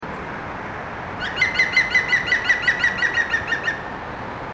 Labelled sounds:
European Green Woodpecker (Picus viridis)
- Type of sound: call
- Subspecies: viridis
- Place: Great Britain (near London), Greater London, England, United Kingdom
- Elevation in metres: 30
- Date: 2019-04-06 14:30